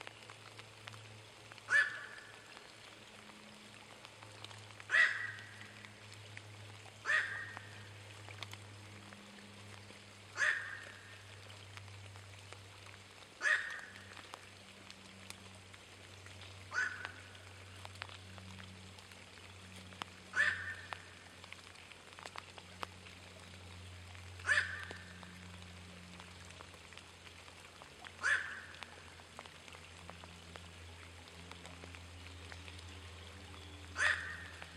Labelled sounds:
Black-crowned Night Heron (Nycticorax nycticorax)
- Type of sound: call
- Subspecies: nycticorax
- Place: Grenaa, Norddjurs Municipality, Central Denmark Region, Denmark
- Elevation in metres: 8
- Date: 2014-04-23 21:30
- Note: The bird was a 2K bird, first observed on 23. March 2014. Observations by local people suggest the bird may have spent the winter in the area. Bird was only vocally active on 22 and 23 April 2014. It flew away still calling at least 2 km from the day roost site. After the second evening with calls the bird was not seen or heard anymore